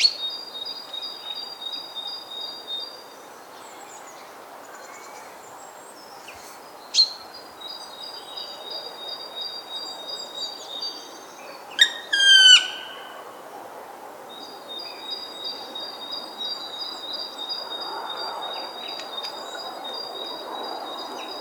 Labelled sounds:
Black Woodpecker (Dryocopus martius)
- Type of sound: call